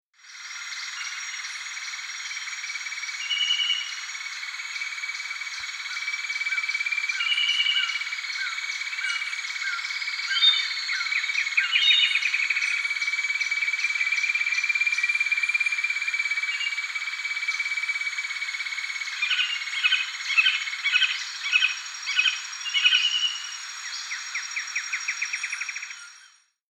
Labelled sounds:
Chestnut-winged Hookbill (Ancistrops strigilatus)